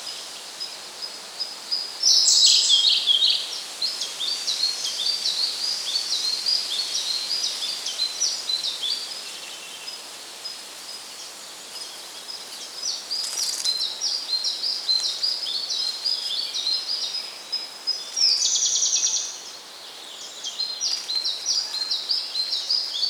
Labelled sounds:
Common Chiffchaff (Phylloscopus collybita)
- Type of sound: song